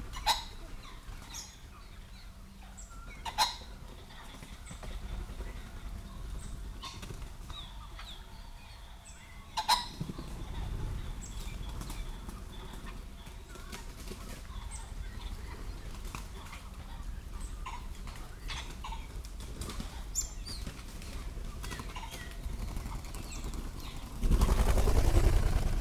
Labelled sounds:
Common Pheasant (Phasianus colchicus)